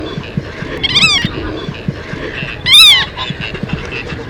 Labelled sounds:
Black-tailed Godwit (Limosa limosa)
- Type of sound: call
- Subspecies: limosa
- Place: Haastrecht, Krimpenerwaard, Zuid-Holland, Netherlands
- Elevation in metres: 0
- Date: 2021-04-11 7:30